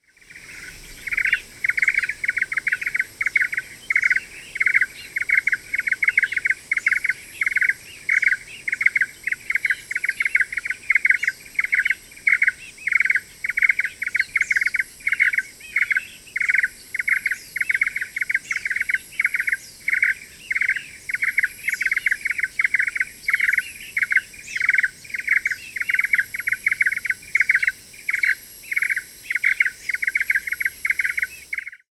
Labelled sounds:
Blue-eared Barbet (Psilopogon duvaucelii)
- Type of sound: song
- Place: Fraser's Hill, Pahang, Malaysia
- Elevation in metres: 1200
- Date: 2019-09-15 09:00